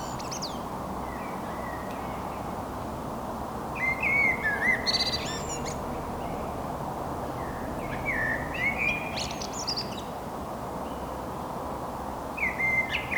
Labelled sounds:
Common Blackbird (Turdus merula)
- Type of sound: song